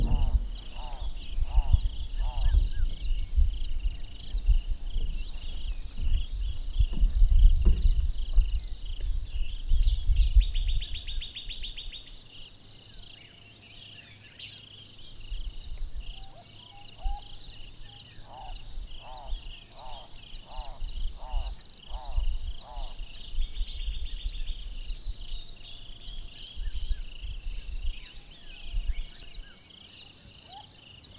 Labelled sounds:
Schalow's Turaco (Tauraco schalowi)
- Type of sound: call
- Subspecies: schalowi
- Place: Kolwezi, Katanga, Congo (Democratic Republic)
- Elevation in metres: 1300
- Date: 2017-12-16 07:00
- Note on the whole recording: Miombo scrubland. Recording modified to shorten intervals between calls